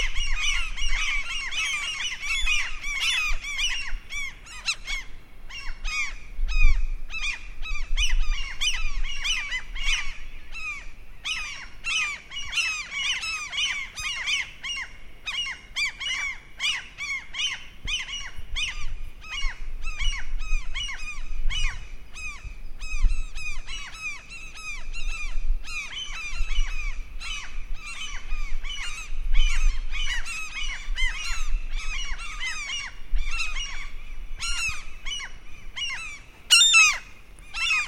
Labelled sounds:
Common Gull (Larus canus)
- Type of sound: call
- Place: Tranemo, Västra Götaland County, Sweden
- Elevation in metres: 220
- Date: 2013-07-12 08:30